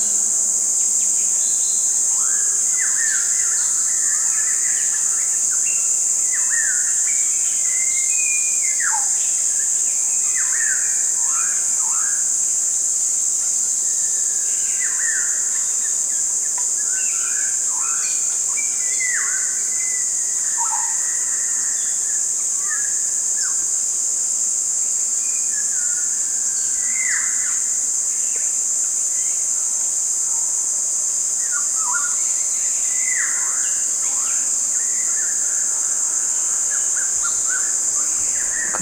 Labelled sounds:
Andaman Shama (Copsychus albiventris)
- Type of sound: song